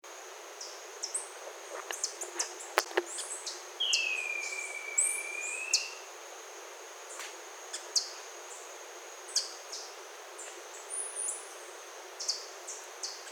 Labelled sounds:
Paradise Tanager (Tangara chilensis)
- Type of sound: call, flight call
- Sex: female, male
- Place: Chupinguaia, Rondônia, Brazil
- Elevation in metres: 340
- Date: 2014-03-17 10:30